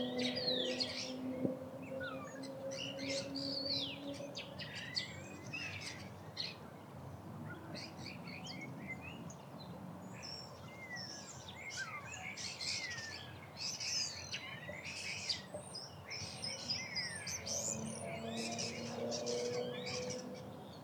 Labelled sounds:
Short-toed Treecreeper (Certhia brachydactyla)